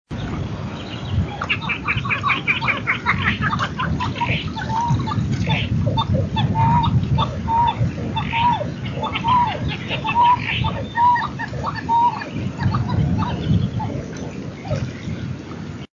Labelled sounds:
Pied-billed Grebe (Podilymbus podiceps)
- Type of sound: song, song lekking
- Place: Lagoa da Precabura, Fortaleza, state of Ceará, Brazil
- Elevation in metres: 10
- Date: 2007-02-23